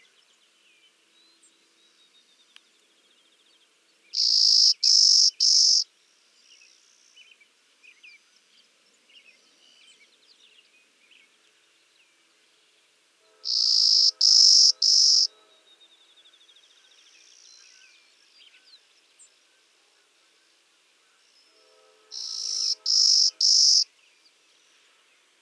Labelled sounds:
Clay-colored Sparrow (Spizella pallida)
- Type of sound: song